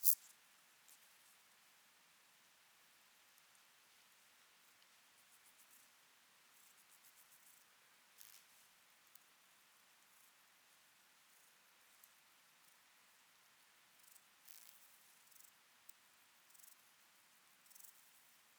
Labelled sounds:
Heath Grasshopper (Chorthippus vagans)
- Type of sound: calling song